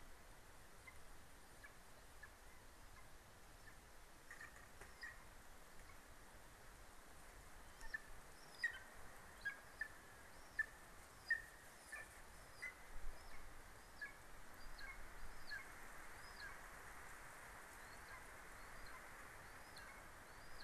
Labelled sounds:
Golden Eagle (Aquila chrysaetos)